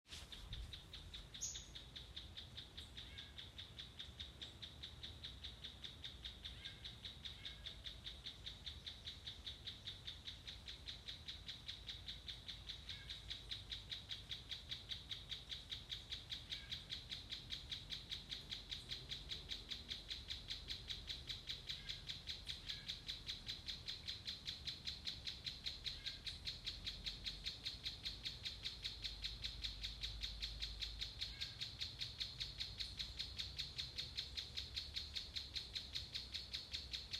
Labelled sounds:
Mouse-colored Tapaculo (Scytalopus speluncae)
- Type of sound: song
- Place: Blumenau, Blumenau, State of Santa Catarina, Brazil
- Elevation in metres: 80
- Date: 2023-05-01 10:00